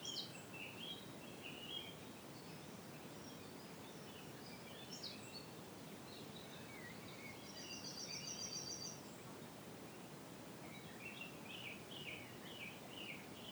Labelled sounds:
Eurasian Blackcap (Sylvia atricapilla)
- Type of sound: song
- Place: Bobingen / Schwettinger -in Bayern, Germany
- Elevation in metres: 516
- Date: 2019-06-02 09:00